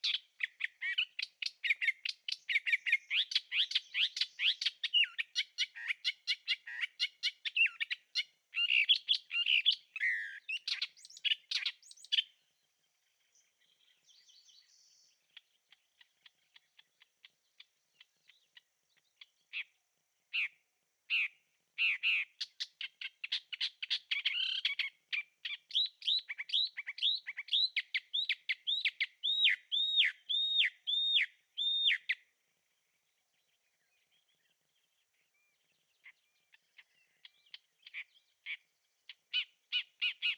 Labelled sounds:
Thick-billed Warbler (Arundinax aedon)
- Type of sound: song